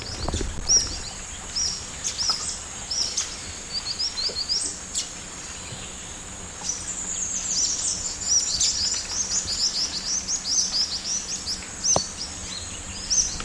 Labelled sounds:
Black-winged Flycatcher-shrike (Hemipus hirundinaceus)
- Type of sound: song
- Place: Lower Kinabatangan River, Sabah, Borneo, Malaysia
- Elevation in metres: 10
- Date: 2013-08-21 08:00